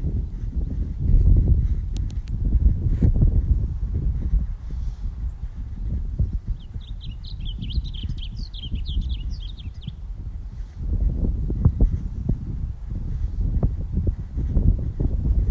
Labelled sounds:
Blue Grosbeak (Passerina caerulea)
- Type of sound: song